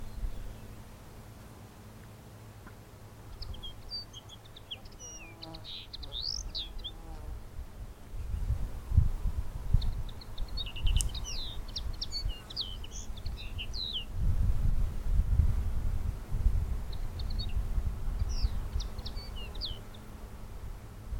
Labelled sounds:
Common Linnet (Linaria cannabina)
- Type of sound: song
- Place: Canion Uvac, Municipality of Sjenica (near Družiniće), Serbia
- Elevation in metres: 1000
- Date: 2019-07-01 09:00